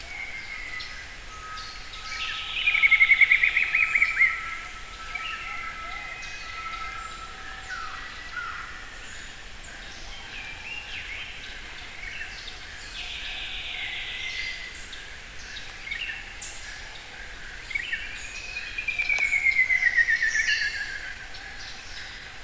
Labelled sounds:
Ivory-billed Woodcreeper (Xiphorhynchus flavigaster)
- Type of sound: call, song
- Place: Bonampak, Chiapas, Mexico
- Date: 2003-04-10 10:00
- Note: ID certainty 100%. (Archiv. tape 163 side B track 41 seq. B)